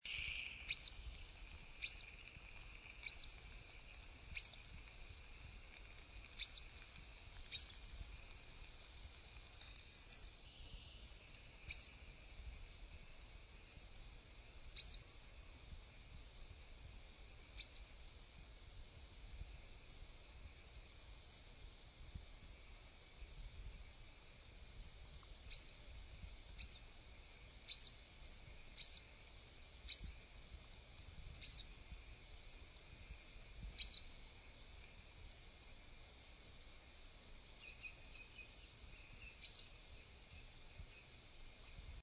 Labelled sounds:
Restinga Tyrannulet (Phylloscartes kronei)
- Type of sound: call
- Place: Reserva Volta Velha, Itapoá, Santa Catarina, Brazil
- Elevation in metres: 10
- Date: 2000-07-15 07:30